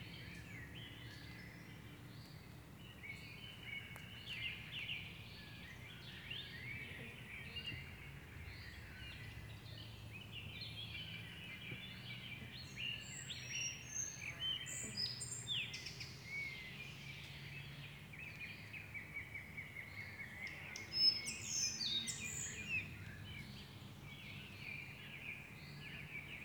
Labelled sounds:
Collared Flycatcher (Ficedula albicollis)
- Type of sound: song